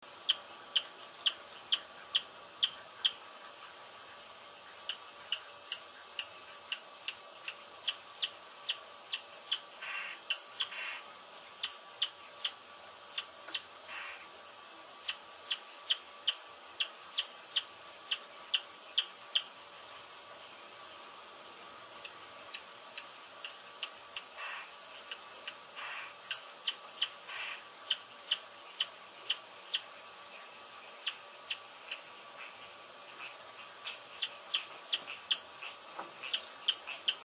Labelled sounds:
Rufous-sided Crake (Laterallus melanophaius)
- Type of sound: call
- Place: Bañado Los Indios, Rocha, Uruguay
- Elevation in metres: 00
- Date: 2007-02-17 16:20